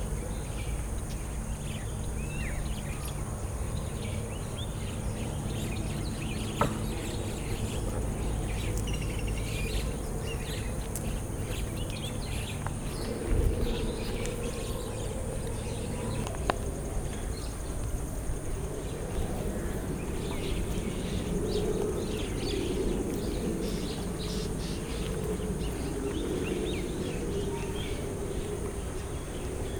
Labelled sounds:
Jungle Myna (Acridotheres fuscus)
- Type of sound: call